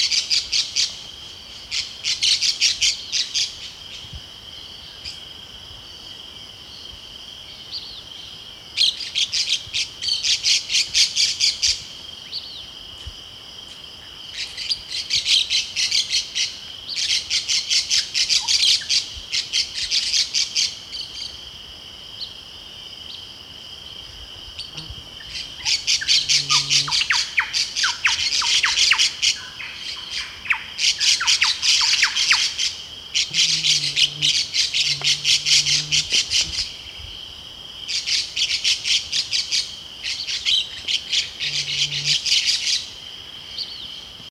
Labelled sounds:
Cobalt-winged Parakeet (Brotogeris cyanoptera)
- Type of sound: call